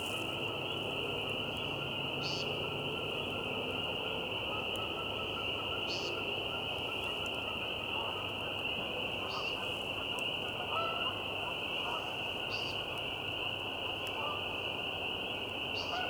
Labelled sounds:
American Woodcock (Scolopax minor)
- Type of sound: call, flight call, song
- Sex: male
- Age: adult
- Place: Sainte-Dorothée Woods (near Laval), Laval, Québec, Canada
- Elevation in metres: 40
- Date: 2024-04-16 19:30
- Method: in the hand